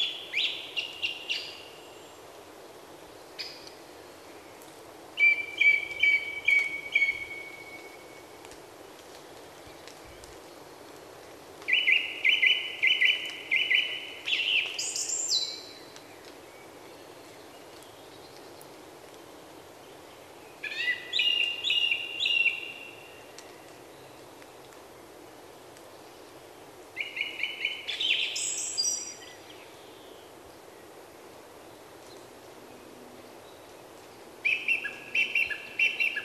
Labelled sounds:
Song Thrush (Turdus philomelos)
- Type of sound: song